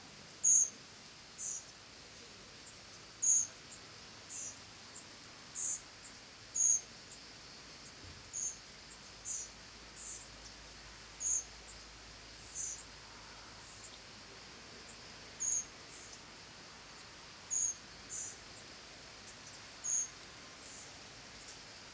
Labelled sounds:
Mediterranean Flycatcher (Muscicapa tyrrhenica)
- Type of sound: call